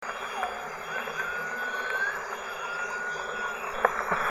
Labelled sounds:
Western Striolated Puffbird (Nystalus obamai)
- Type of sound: song
- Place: Purus River, Boca do Acre, State of Amazonas, Brazil
- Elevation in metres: 150
- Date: 2016-05-21 06:30
- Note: FCF01728 - Fonoteca Casa da Floresta